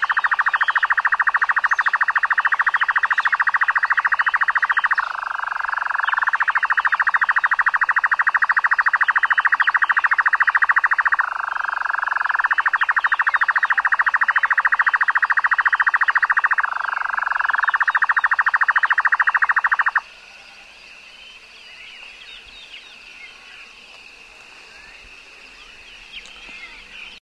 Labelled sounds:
Square-tailed Nightjar (Caprimulgus fossii)
- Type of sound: song